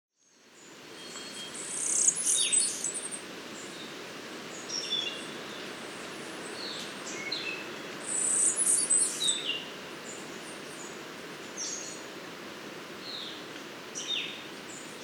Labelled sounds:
Slaty Finch (Haplospiza rustica)
- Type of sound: call, song
- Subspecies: uniformis
- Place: Sendero los Quetzales (Cerro Punta side), Panama
- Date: 2015-03-02 9:00